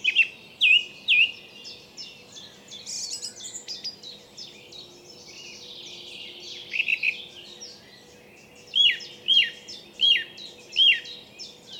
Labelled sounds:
Song Thrush (Turdus philomelos)
- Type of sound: song